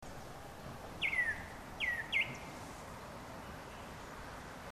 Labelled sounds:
African Emerald Cuckoo (Chrysococcyx cupreus)
- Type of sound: song
- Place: Jamhuri Showgrounds, Nairobi, Kenya
- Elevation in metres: 1780
- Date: 2012-02-18